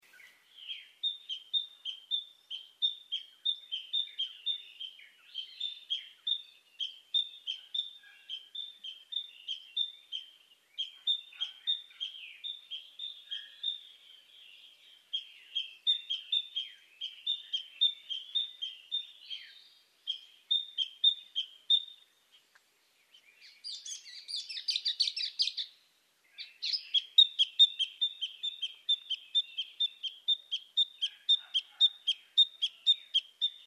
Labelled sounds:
Black Bulbul (Hypsipetes leucocephalus)
- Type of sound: call
- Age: adult
- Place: Hang Zhou Shi, Zhe Jiang Sheng, China
- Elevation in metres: 20
- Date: 2018-05-13 07:30
- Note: BY TASCAM & CICADA Displaying